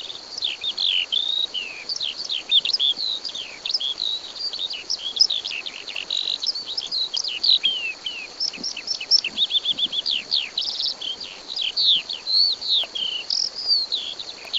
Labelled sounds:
Eurasian Skylark (Alauda arvensis)
- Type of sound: song